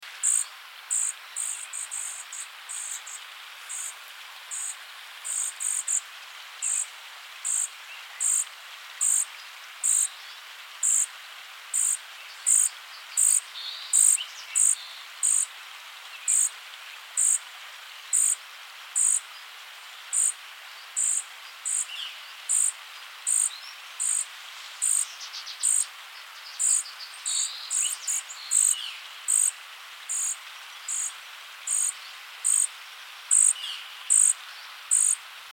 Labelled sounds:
Dark-eyed Junco (Junco hyemalis)
- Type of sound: begging call
- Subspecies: aikeni
- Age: juvenile
- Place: Blue Bell Campground, Custer State Park, South Dakota, United States
- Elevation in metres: 1500
- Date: 2012-06-22 06:41
- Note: Begging calls from a fledged juvenile on the ground with an adult nearby. Recorded at a distance of approximately 2m from the microphone, directly in front of me on the trail that runs along a creek. Filtered low frequency for stream noise